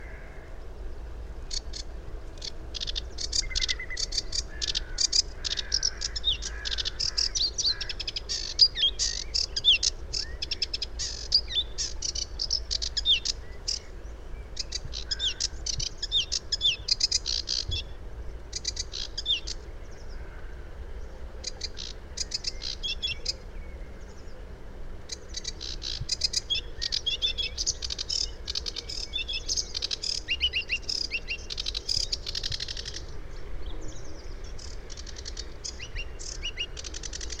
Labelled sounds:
Sedge Warbler (Acrocephalus schoenobaenus)
- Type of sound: imitation, song
- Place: Ireland (near Cahore Point), Wexford, County Wexford, Ireland
- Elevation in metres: 10
- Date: 2021-04-27 20:00
- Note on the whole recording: Mimicry of little ringed plover